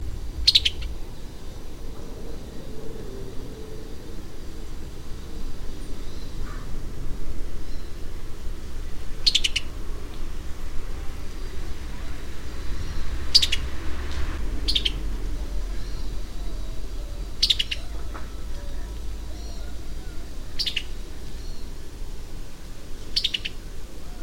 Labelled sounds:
Summer Tanager (Piranga rubra)
- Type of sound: call
- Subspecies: rubra
- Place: Ejido Tlacoteno, Minatitlan, Mexico
- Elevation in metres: 30
- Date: 2014-04-16 17:00